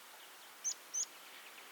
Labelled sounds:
Meadow Pipit (Anthus pratensis)
- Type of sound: flight call
- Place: La Hague, Manche, Normandie, France
- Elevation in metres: 80
- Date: 2022-10-24 09:00